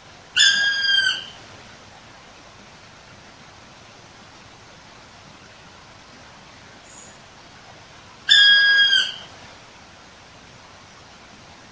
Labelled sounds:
Black Woodpecker (Dryocopus martius)
- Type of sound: call